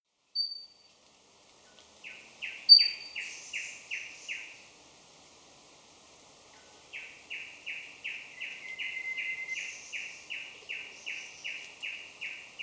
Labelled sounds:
Sakhalin Leaf Warbler (Phylloscopus borealoides)
- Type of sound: call
- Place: Khlong Suan, Khlong Saeng Wildlife Sanctuary, Suratthani Province, Thailand
- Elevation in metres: 110
- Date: 2016-01-14 08:45
- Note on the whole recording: Response to Otus l. lettia playback. Ruby-cheeked Sunbird arrives, unseen, near end of the clip